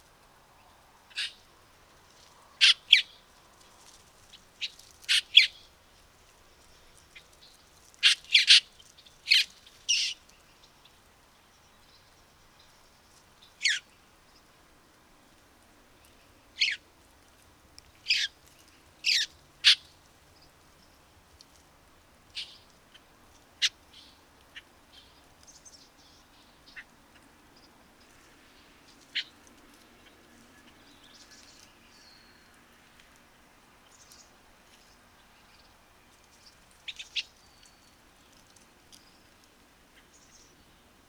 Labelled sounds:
Tricolored Blackbird (Agelaius tricolor)
- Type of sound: call